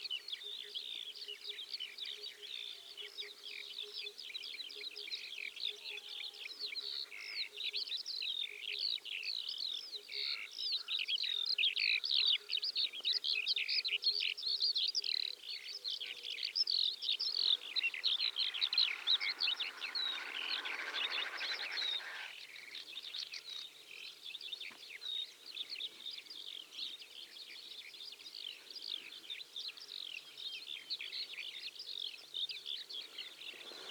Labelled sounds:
Swinhoe's Snipe (Gallinago megala)